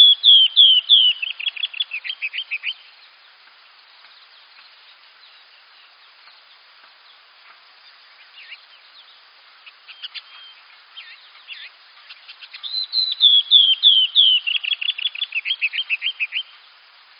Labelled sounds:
Spiny Babbler (Turdoides nipalensis)
- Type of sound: subsong